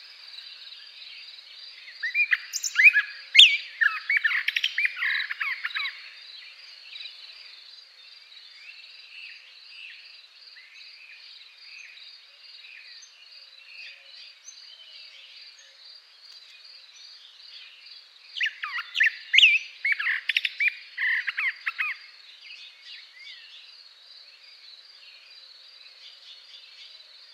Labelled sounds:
Curve-billed Thrasher (Toxostoma curvirostre)
- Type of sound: song